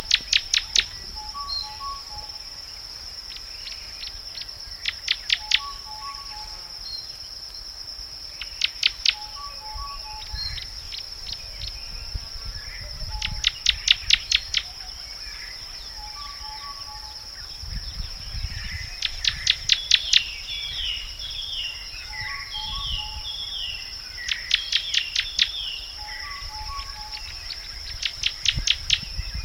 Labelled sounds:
Tawny-flanked Prinia (Prinia subflava)
- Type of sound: call
- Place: Kilimanjaro Gold and Wildlife Estate, Arusha Region, Tanzania
- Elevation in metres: 1100
- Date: 2019-04-02 09:00